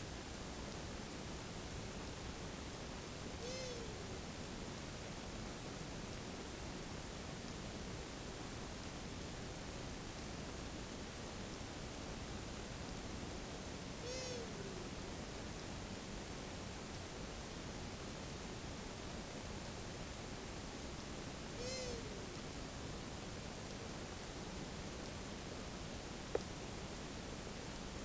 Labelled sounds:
Long-eared Owl (Asio otus)
- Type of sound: song